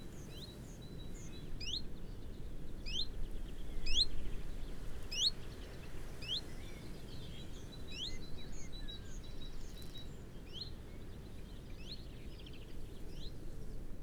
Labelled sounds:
Common Chiffchaff (Phylloscopus collybita)
- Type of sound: call
- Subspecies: collybita
- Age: adult
- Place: Ryedale District (near Helperthorpe), North Yorkshire, England, United Kingdom
- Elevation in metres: 80
- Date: 2022-04-24 06:52
- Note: Chiffchaff call ... not edited ... background noise ... recorded close to nest site